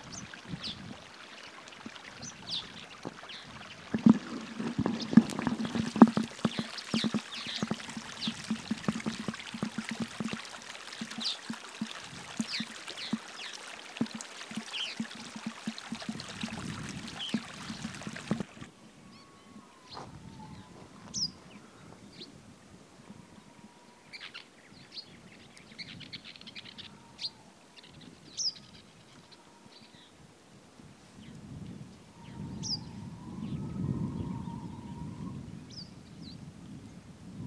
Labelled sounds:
South African Cliff Swallow (Petrochelidon spilodera)
- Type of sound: call